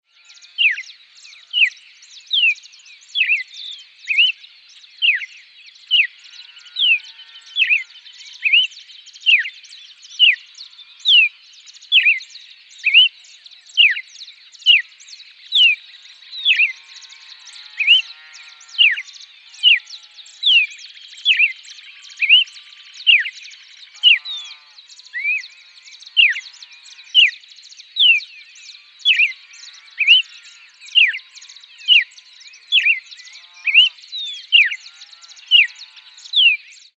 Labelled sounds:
Red-crested Cardinal (Paroaria coronata)
- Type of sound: song
- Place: Paraje Ecilda Paulier, San Jose, Uruguay
- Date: 2004-01-21